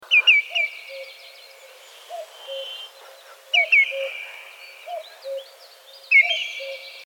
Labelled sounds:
Common Greenshank (Tringa nebularia)
- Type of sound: flight call
- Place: ~20km S of Noyabrsk, Yamalo-Nenetskiy Autonomous Okrug, Russia, Russian Federation
- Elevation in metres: 100
- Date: 2009-06-22 03:05